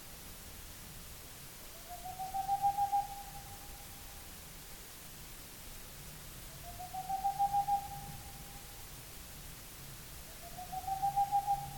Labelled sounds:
Boreal Owl (Aegolius funereus)
- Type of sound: song